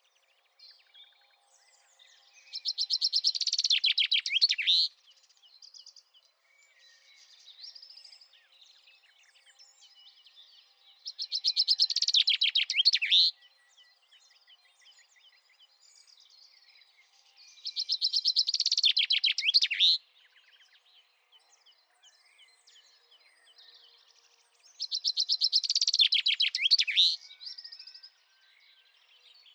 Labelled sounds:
Common Chaffinch (Fringilla coelebs)
- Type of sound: song